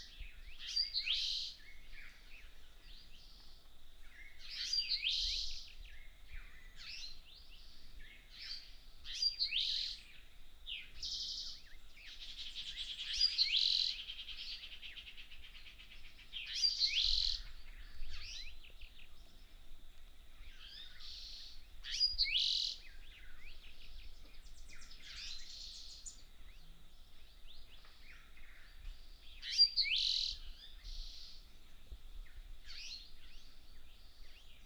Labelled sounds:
Spotted Towhee (Pipilo maculatus)
- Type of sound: song